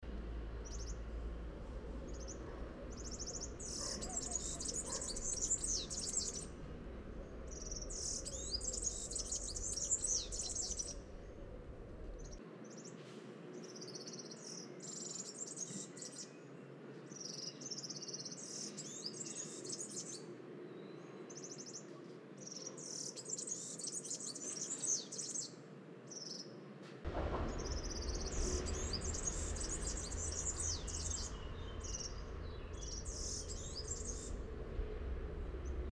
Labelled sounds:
European Serin (Serinus serinus)
- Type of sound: song
- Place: Genoa (near Genova), Città Metropolitana di Genova, Liguria, Italy
- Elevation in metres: 130
- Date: 2020-04-14 18:30